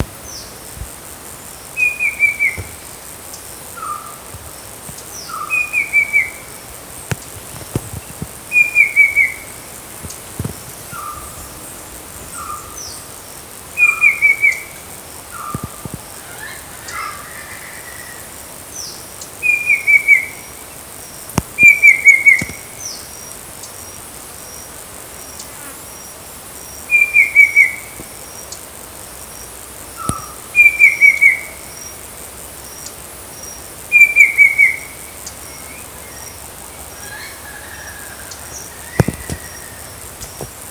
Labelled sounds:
Banded Bay Cuckoo (Cacomantis sonneratii)
- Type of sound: song
- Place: Achankovil, Achankovil Forest Division, Kollam District, Kerala, India
- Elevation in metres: 120
- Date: 2016-11-20 14:30